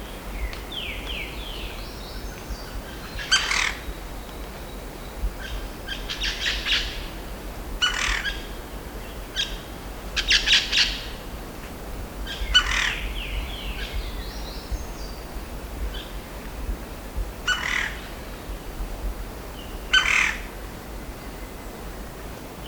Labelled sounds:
Green-barred Woodpecker (Colaptes melanochloros)
- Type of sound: call